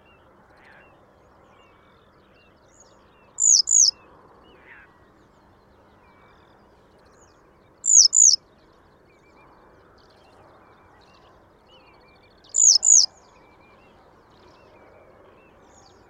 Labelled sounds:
Western Yellow Wagtail (Motacilla flava)
- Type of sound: song